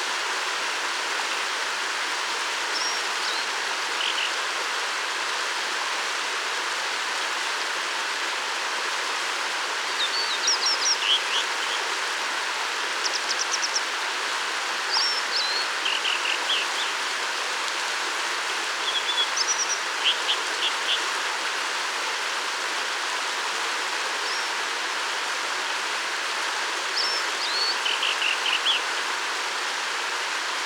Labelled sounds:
Brown Dipper (Cinclus pallasii)
- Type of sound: song